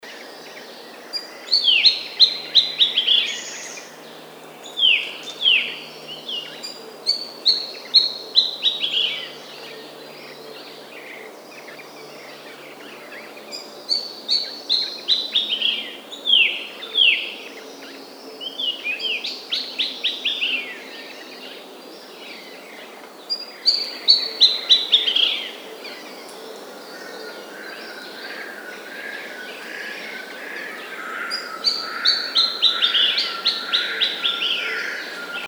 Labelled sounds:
Temminck's Babbler (Pellorneum pyrrogenys)
- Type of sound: call, song
- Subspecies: canicapillus
- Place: Mt Kinabalu National Park, c1350m on main road up to power station, Sabah, Malaysia
- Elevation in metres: 1380
- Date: 2014-03-28 06:59
- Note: Song and call of this species, one bird singing and the other calling (presumed pair)